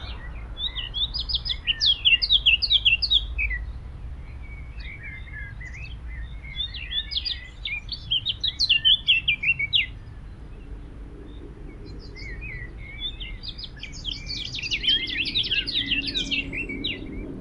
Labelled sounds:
Eurasian Blackcap (Sylvia atricapilla)
- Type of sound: song
- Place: Covelo-Via N.Pooli (near Covelo), Provincia di Trento, Trentino-Alto Adige, Italy
- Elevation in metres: 550
- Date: 2018-06-11 19:00
- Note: Leier song